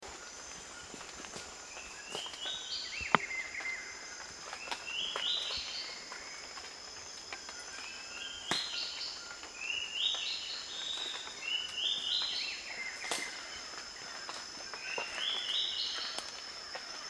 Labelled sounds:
Grey-throated Leaftosser (Sclerurus albigularis)
- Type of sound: song
- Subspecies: albicollis
- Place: Rio Chandless - Parque Estadual Chandless, Manoel Urbano - Acre, Brazil
- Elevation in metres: 180
- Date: 2019-05-07 07:00